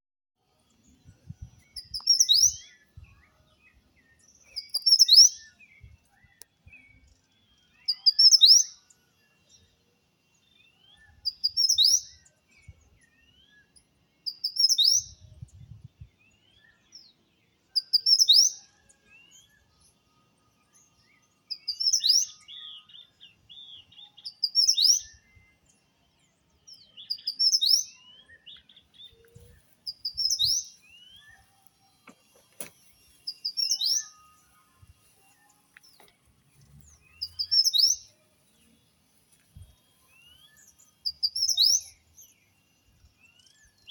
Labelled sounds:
Isthmian Wren (Cantorchilus elutus)
- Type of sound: song
- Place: El Valle de Antón, Coclé Province, Panama
- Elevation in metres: 600
- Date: 2022-04-19 08:32